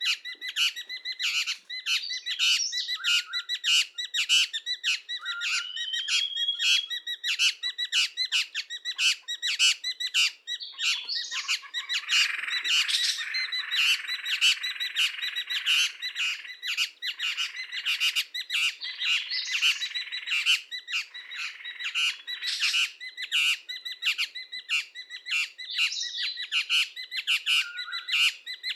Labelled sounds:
Chinese Babax (Pterorhinus lanceolatus)
- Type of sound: call
- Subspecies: lanceolatus
- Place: Hu Ping Shan NNR, Hunan province, China
- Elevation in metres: 1790
- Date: 2017-05-31 09:00
- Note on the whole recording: Evergreen broadleaf secondary woodland with light to moderate understorey. Normalised, 8dB NR, 12dB HP 500Hz